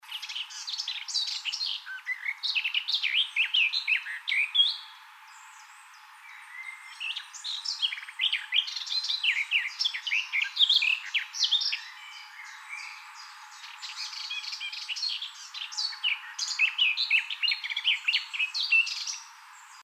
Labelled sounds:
Garden Warbler (Sylvia borin)
- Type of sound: song
- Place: Cottessen, Zuid-Limburg, Netherlands
- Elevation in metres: 159
- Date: 2010-06-13 13:00